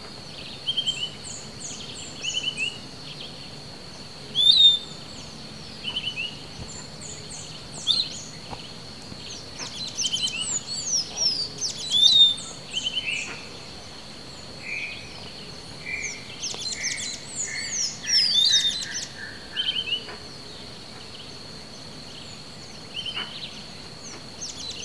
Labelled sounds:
Piratic Flycatcher (Legatus leucophaius)
- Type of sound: song